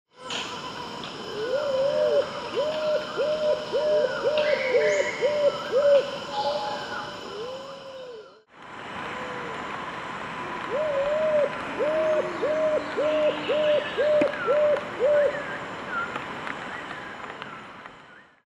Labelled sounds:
Orange-bellied Fruit Dove (Ptilinopus iozonus)
- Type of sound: Song
- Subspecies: iobiensis
- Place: Nekiei, Wario River, East Sepik Province, Papua New Guinea
- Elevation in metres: 65
- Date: 2011-02-26 10:40
- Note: Two recordings taken a few minutes apart